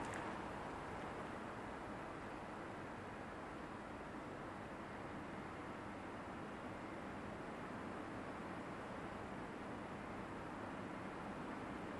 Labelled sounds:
Tawny Owl (Strix aluco)